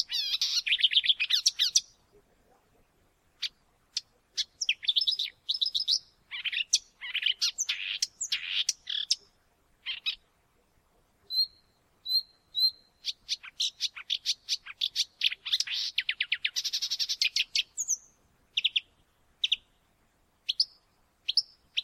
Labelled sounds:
Marsh Warbler (Acrocephalus palustris)
- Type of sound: song